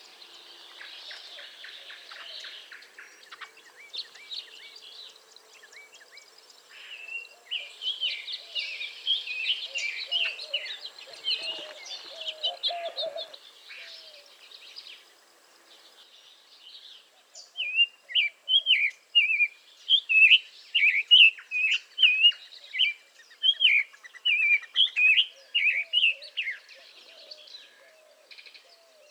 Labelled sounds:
Summer Tanager (Piranga rubra)
- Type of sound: song